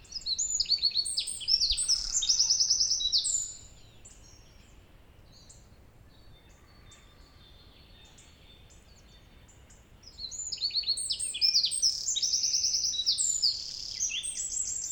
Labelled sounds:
Eurasian Wren (Troglodytes troglodytes)
- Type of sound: song